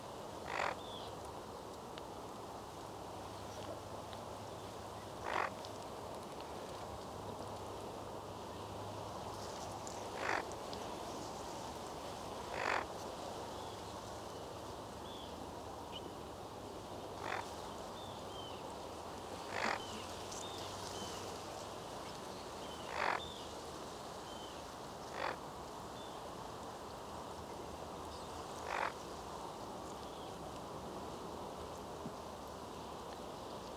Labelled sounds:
Eurasian Wigeon (Mareca penelope)
- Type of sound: call
- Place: Northeastern Region, Iceland
- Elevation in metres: 40
- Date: 2018-07-27 06:00